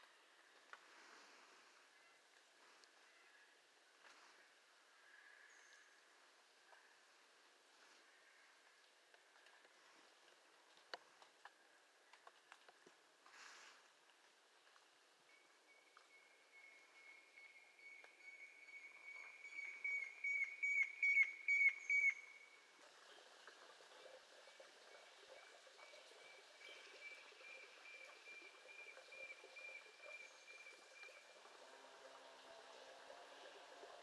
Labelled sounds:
Eared Quetzal (Euptilotis neoxenus)
- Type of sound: song